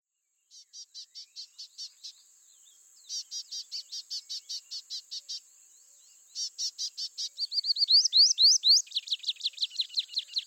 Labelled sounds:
Cinnamon-rumped Seedeater (Sporophila torqueola)
- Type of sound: song
- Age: adult
- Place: El Fortín, Pijijiapan, Chiapas, Mexico
- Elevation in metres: 10
- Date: 2013-08-02 15:51